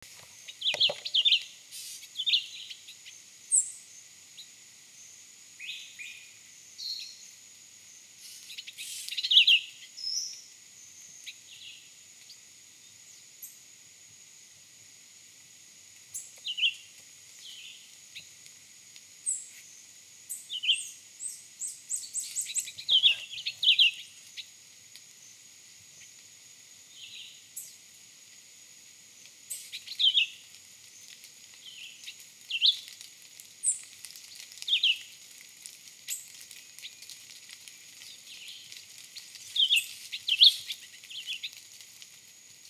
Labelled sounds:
Chivi Vireo (Vireo chivi)
- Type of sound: aberrant
- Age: adult
- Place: Sucupira - Santa Cruz Cabrália, Bahia, Brazil
- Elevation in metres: 80
- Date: 2020-09-26 06:30
- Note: in resp. a Glaucidium. FCF 02909